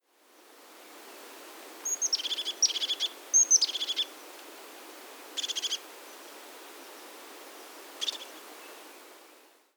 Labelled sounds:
European Crested Tit (Lophophanes cristatus)
- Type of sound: song
- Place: Tychy (near Kobiór), pszczyński, śląskie, Poland
- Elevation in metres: 240
- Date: 2020-03-19 08:43